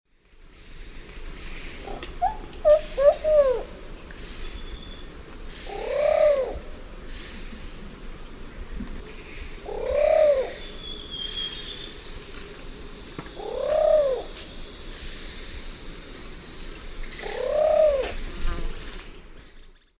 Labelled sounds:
Plumbeous Pigeon (Patagioenas plumbea)
- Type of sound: call, song
- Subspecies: bogotensis
- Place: Sucumbíos: 'La Selva Jungle Lodge', n bank Río Napo, Ecuador
- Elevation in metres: 220